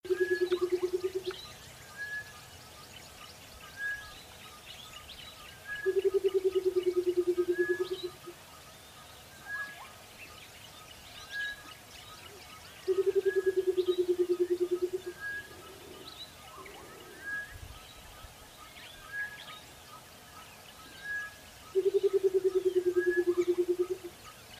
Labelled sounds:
Burchell's Coucal (Centropus burchellii)
- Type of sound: call
- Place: Grahamstown, Western District, Eastern Cape, South Africa
- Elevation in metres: 340
- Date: 2014-11-02 10:00
- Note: The bird was on the top of a large shrub